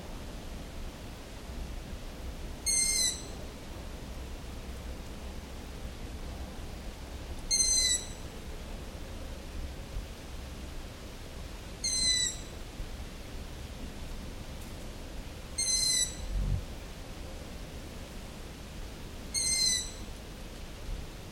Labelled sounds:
Long-eared Owl (Asio otus)
- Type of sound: call from juvenile